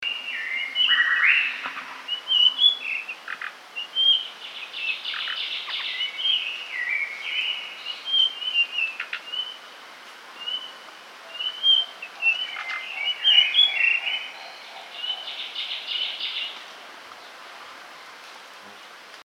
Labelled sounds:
White-starred Robin (Pogonocichla stellata)
- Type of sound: call
- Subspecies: orientalis
- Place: Kilosa, Morogoro Region, Tanzania
- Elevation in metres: 1900
- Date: 2017-10-14 16:05